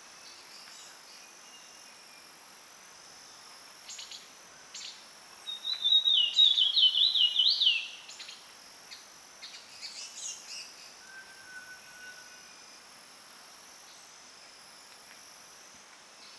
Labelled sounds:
Green-fronted White-eye (Zosterops minor)
- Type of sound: song